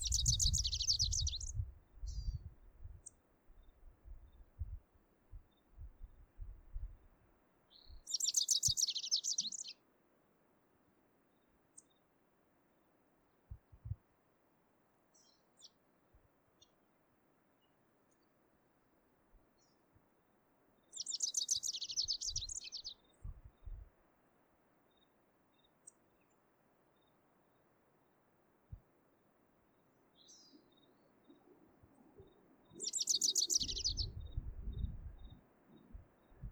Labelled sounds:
Rufous-crowned Sparrow (Aimophila ruficeps)
- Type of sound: song